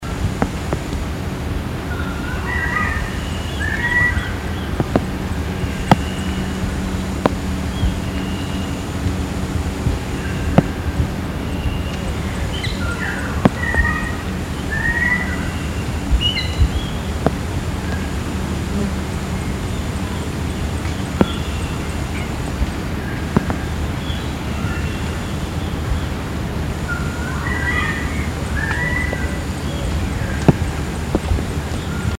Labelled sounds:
Melanesian Megapode (Megapodius eremita)
- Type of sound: song
- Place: 2 km N Gizo, Ghizo, Western Province, Solomon Islands
- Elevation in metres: 43
- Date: 2006-12-18 12:15
- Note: Not seen. Tape ref. A 87-92